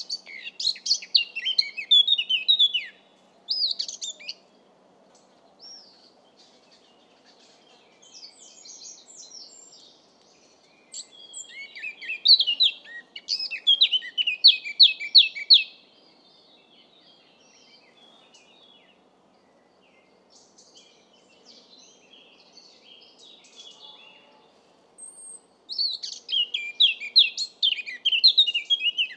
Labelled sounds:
Eurasian Blackcap (Sylvia atricapilla)
- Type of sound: song